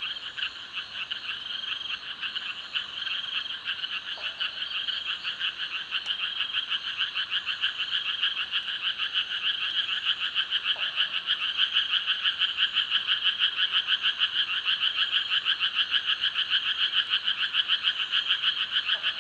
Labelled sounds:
Broad-palmed Frog (Litoria latopalmata)
- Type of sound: advertisement call